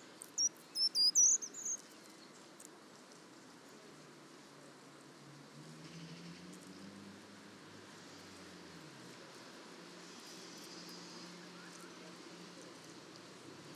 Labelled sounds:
Short-toed Treecreeper (Certhia brachydactyla)